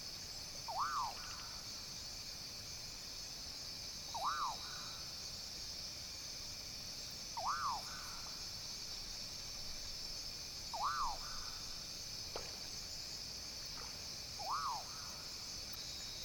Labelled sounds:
Pauraque (Nyctidromus albicollis)